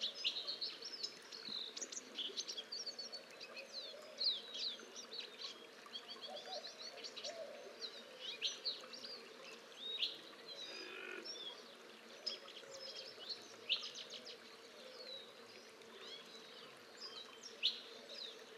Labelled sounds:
Band-tailed Pigeon (Patagioenas fasciata)